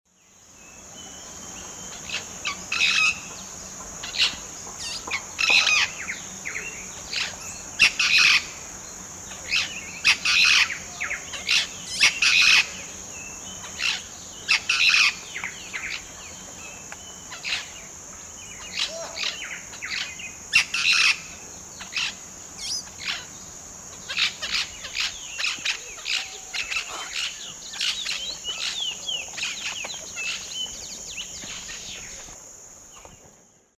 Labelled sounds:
Short-tailed Parrot (Graydidascalus brachyurus)
- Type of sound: call, calls
- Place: Loreto: between Iquitos and mouth of Río Napo, Peru
- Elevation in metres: 100